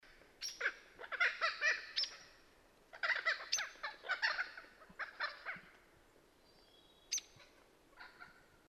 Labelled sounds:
Hairy Woodpecker (Leuconotopicus villosus)
- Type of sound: call
- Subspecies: icastus
- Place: Cerro Cinco Millas, near Madera, Chihuahua, Mexico
- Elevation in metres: 2600
- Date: 2013-08-10 12:46